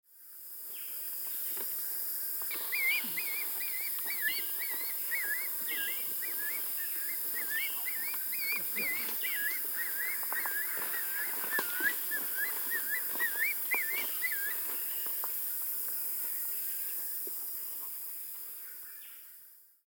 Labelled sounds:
Crowned Eagle (Stephanoaetus coronatus)
- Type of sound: flight call, song
- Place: Atewa Range, Ghana
- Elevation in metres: 800
- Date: 2017-11-12 10:46